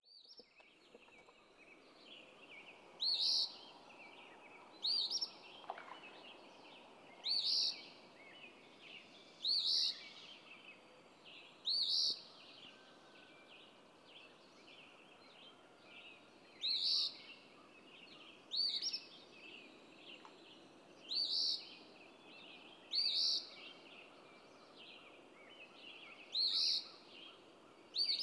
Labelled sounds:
Eastern Phoebe (Sayornis phoebe)
- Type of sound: song
- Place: Sutherland Bridge, Canada
- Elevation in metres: 0
- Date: 2021-06-13 05:22